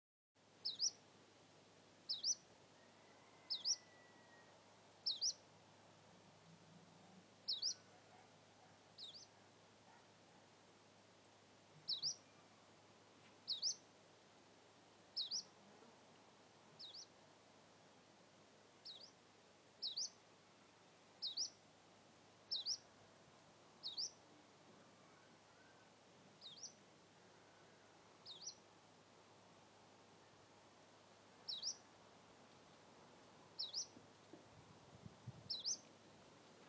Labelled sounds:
Hume's Leaf Warbler (Phylloscopus humei)
- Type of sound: call
- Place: Al Jahra, Kuwait
- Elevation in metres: 240
- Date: 2014-12-20 15:00